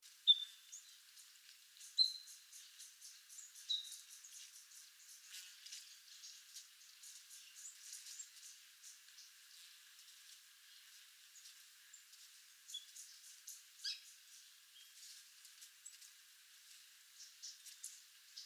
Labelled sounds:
Abert's Towhee (Melozone aberti)
- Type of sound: call
- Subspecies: aberti
- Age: adult
- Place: Portal, Arizona, United States
- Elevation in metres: 1400
- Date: 2020-11-04 08:46
- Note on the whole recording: chink and high seep calls